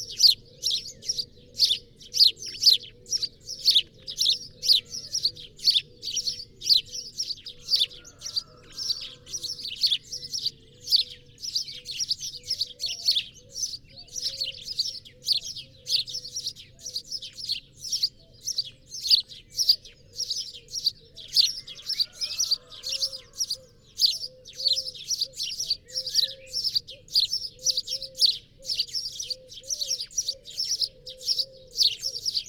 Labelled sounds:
House Sparrow (Passer domesticus)
- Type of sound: call